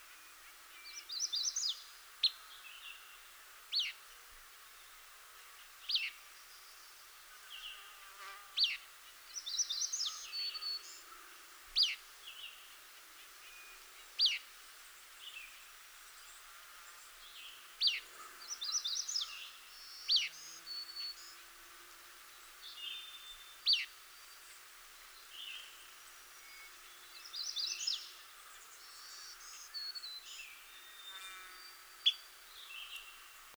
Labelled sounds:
Alder Flycatcher (Empidonax alnorum)
- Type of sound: call